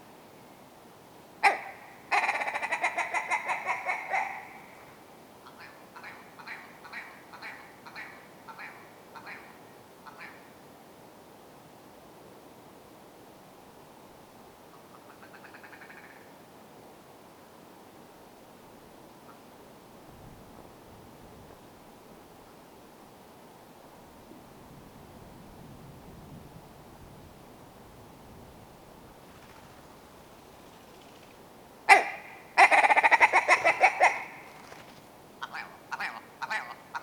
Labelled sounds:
Willow Ptarmigan (Lagopus lagopus)
- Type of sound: song